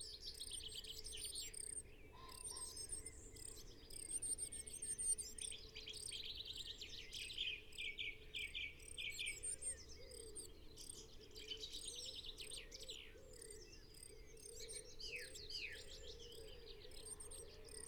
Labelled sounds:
Coal Tit (Periparus ater)
- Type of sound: call